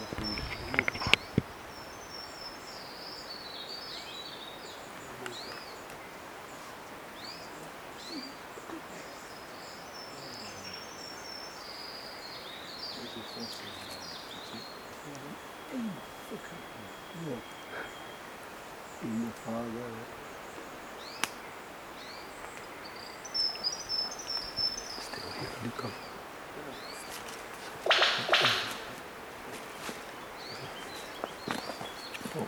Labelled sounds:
Garnet Robin (Eugerygone rubra)
- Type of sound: song